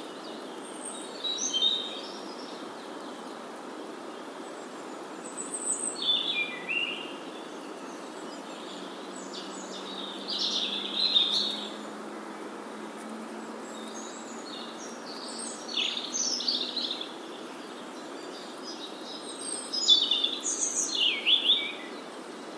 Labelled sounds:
European Robin (Erithacus rubecula)
- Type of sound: song